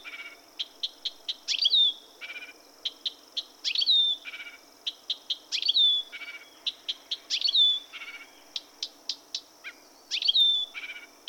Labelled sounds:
Blyth's Reed Warbler (Acrocephalus dumetorum)